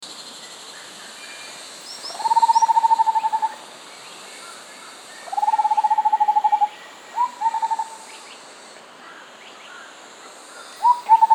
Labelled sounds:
White-browed Scimitar Babbler (Pomatorhinus schisticeps)
- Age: adult
- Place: Tingtibi, Bhutan
- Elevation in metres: 850
- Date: 2023-04-30 11:00
- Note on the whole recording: Editing to remove low frequency noise and high pitched cicada noise